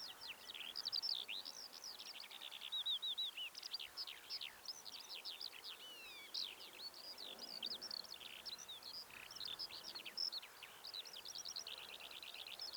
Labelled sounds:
Eurasian Skylark (Alauda arvensis)
- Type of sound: song